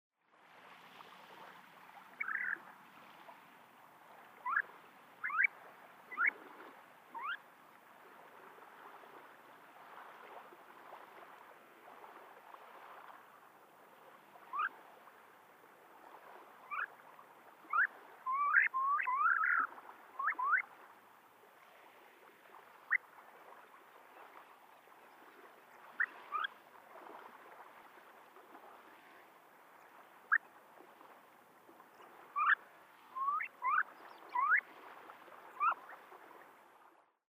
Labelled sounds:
Snowy Plover (Charadrius nivosus)
- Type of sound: call
- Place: Salton City, Imperial County, California, United States
- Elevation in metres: -70
- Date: 2013-03-12 13:12